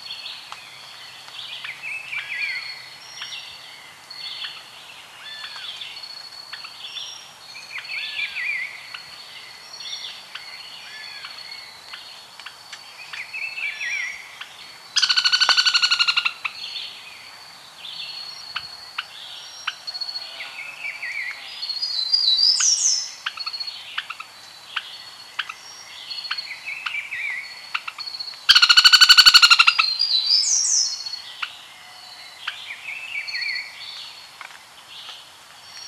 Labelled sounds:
Sepia-capped Flycatcher (Leptopogon amaurocephalus)